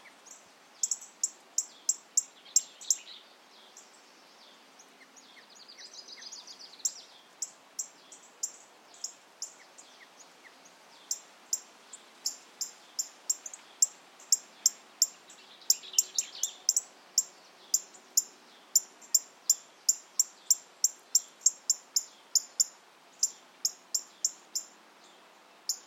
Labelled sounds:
Northern Cardinal (Cardinalis cardinalis)
- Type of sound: call